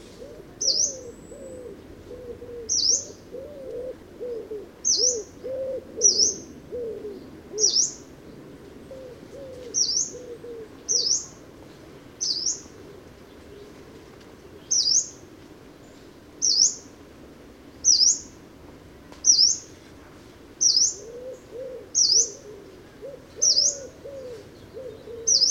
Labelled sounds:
Yellow-browed Warbler (Phylloscopus inornatus)
- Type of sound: call